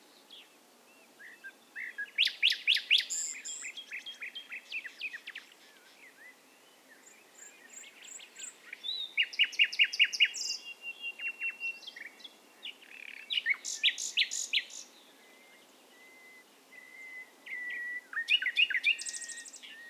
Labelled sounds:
Common Nightingale (Luscinia megarhynchos)
- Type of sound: song